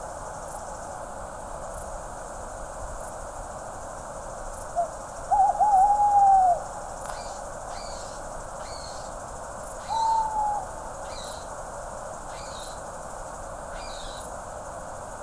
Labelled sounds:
Tawny Owl (Strix aluco)
- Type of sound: song